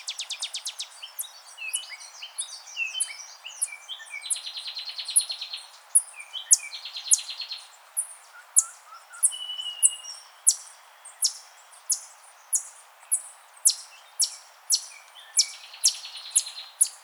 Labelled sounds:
Common Bush Tanager (Chlorospingus flavopectus)
- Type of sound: song